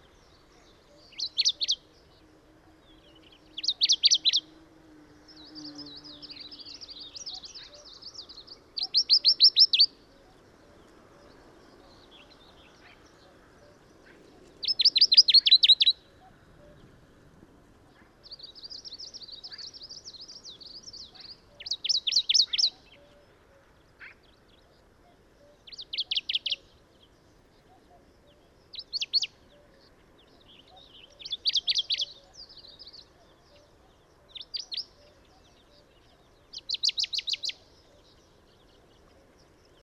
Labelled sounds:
Dusky Warbler (Phylloscopus fuscatus)
- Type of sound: song